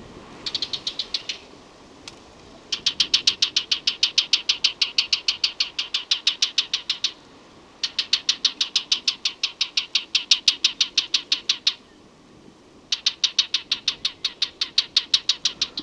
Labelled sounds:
Barred Warbler (Curruca nisoria)